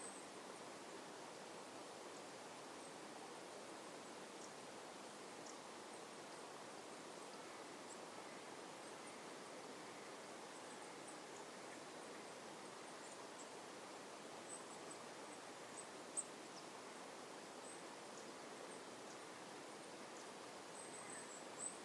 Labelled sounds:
Marsh Tit (Poecile palustris)